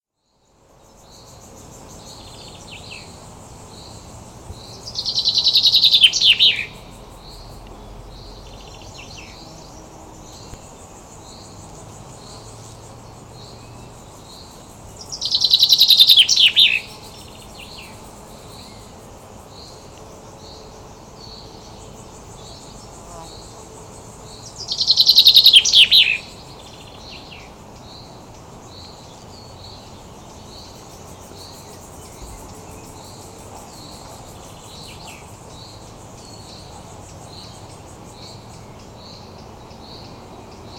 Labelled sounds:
Common Chaffinch (Fringilla coelebs)
- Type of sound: song
- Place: Pisogne, Provincia di Brescia, Lombardia, Italy
- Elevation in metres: 1200
- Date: 2021-07-02 17:39